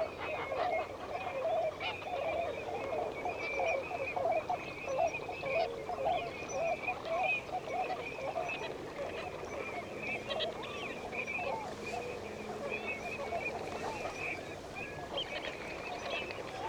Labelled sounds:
Tundra Swan (Cygnus columbianus)